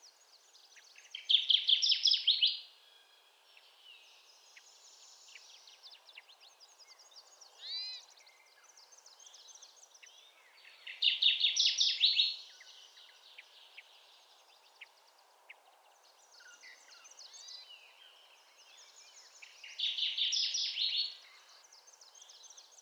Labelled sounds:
Kirtland's Warbler (Setophaga kirtlandii)
- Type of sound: song